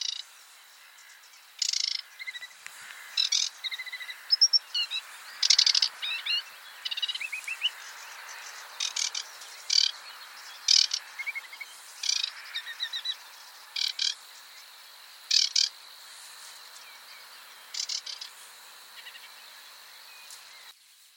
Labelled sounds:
Aquatic Warbler (Acrocephalus paludicola)
- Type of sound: song